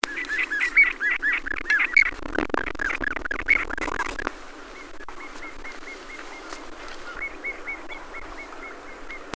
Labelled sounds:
Piping Plover (Charadrius melodus)
- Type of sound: call
- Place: Chaplin Lake, SK, Canada
- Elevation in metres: 670
- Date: 2013-05-12 09:05
- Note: Calls given in low, circling flight, likely near nest site. Wind noise. Recorded on a Marantz PMD661 recorder using a Sennheiser ME66 microphone